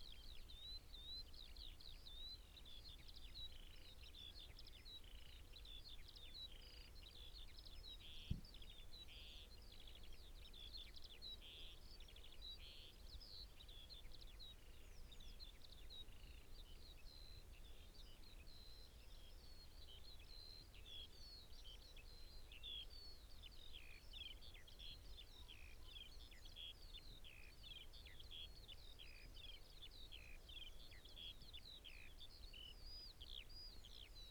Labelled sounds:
Eurasian Skylark (Alauda arvensis)
- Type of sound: song